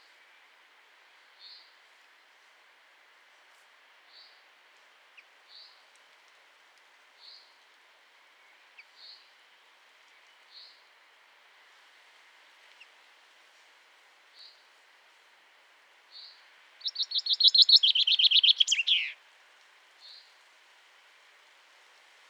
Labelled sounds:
Common Chaffinch (Fringilla coelebs)
- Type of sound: song